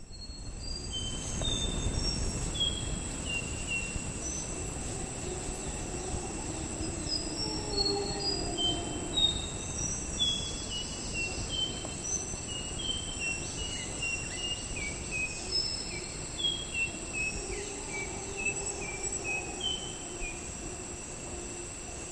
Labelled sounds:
Northern Nightingale-Wren (Microcerculus philomela)
- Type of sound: song
- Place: El Molejón, PN Saslaya, BOSAWAS, Nicaragua
- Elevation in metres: 400
- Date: 2016-04-05 17:00
- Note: Primary forest